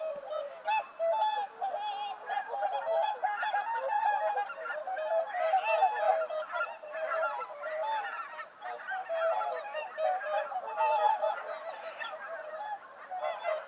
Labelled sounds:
Whooper Swan (Cygnus cygnus)
- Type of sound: alarm call, call
- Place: Gmina Przemków (near Przemków), polkowicki, Województwo dolnośląskie, Poland
- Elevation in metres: 130
- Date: 2019-12-22 15:50
- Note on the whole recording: ca 100 birds on the fish pond